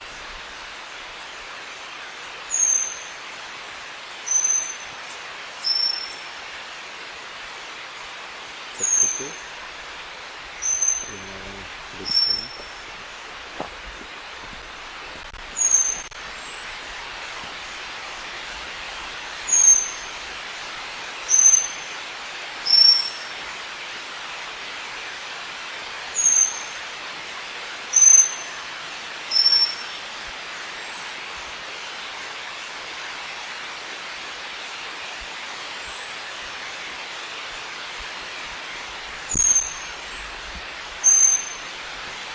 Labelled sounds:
Pygmy Cupwing (Pnoepyga pusilla)
- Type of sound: song
- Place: Gunung Halimun NP, West Java, Indonesia
- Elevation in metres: 1300
- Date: 2014-09-29 09:00